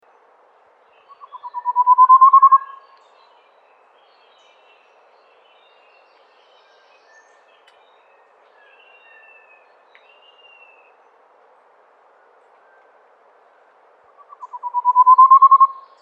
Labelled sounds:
Grey-naped Antpitta (Grallaria griseonucha)
- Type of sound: song
- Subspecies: griseonucha
- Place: Pico Humboldt Trail, Mérida, Venezuela
- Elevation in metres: 2500
- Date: 2009-02-07